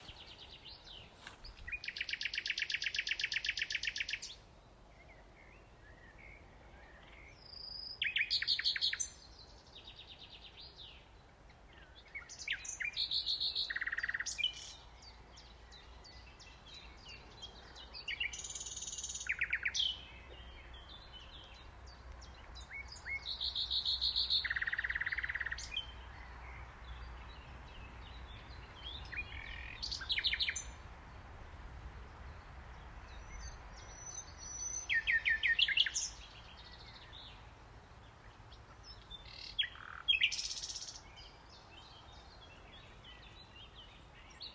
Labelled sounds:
Common Nightingale (Luscinia megarhynchos)
- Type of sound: song
- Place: Horní Jiřetín, Most, Ústecký kraj, Czech Republic
- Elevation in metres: 240
- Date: 2020-05-23 14:00